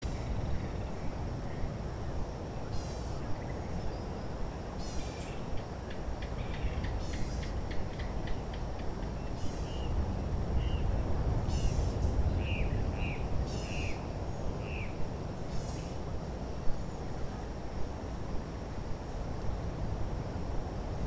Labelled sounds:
White-lored Gnatcatcher (Polioptila albiloris)
- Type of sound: call
- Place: Santa Rosa National Park, Guanacaste, Costa Rica
- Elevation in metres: 300
- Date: 2017-01-22 07:00